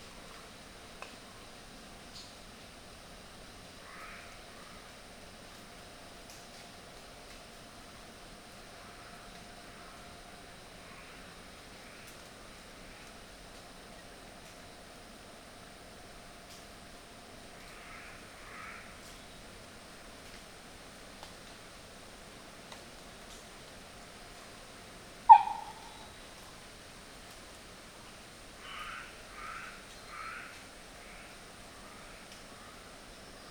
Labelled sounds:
Metaphrynella pollicaris
- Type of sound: advertisement call